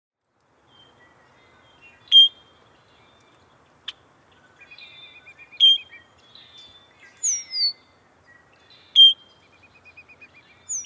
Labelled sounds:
Red-winged Blackbird (Agelaius phoeniceus)
- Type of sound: call, song
- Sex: male
- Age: adult
- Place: Tijuana Slough NWR, trail from south end of 5th street, Imperial Beach, California, United States
- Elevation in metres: 0
- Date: 2021-04-03 06:30
- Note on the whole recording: two adult males on fence near breeding colony